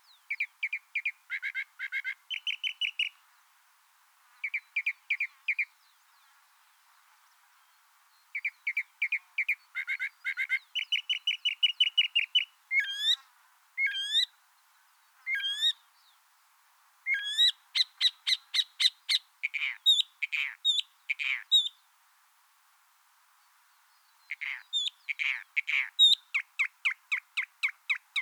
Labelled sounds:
Patagonian Mockingbird (Mimus patagonicus)
- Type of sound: song